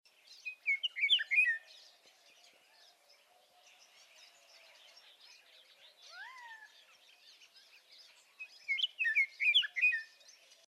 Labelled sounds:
Scott's Oriole (Icterus parisorum)
- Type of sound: song
- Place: Portal, Arizona, United States
- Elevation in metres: 1400
- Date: 2008-05-15 06:15